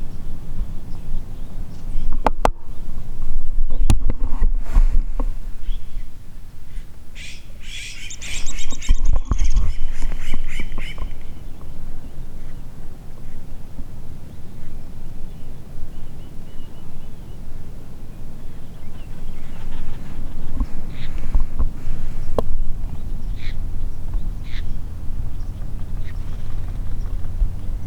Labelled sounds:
Florida Scrub Jay (Aphelocoma coerulescens)
- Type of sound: call